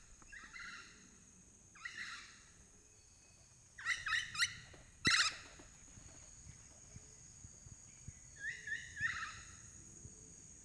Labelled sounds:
Great Slaty Woodpecker (Mulleripicus pulverulentus)
- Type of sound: flight call
- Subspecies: pulverulentus
- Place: Johor, Panti Forest Reserve, Bunker Trail, Malaysia
- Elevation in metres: 40
- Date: 2016-07-08 09:00
- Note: Three birds flew towards me, over me on the track below, and away